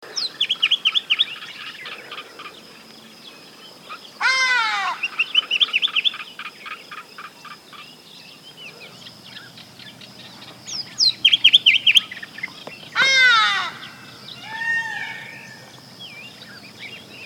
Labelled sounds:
Hadada Ibis (Bostrychia hagedash)
- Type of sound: call
- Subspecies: hagedash
- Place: Benfontijn Gamereserve, Lejweleputswa, Free State, South Africa
- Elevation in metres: 1200
- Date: 2013-01-18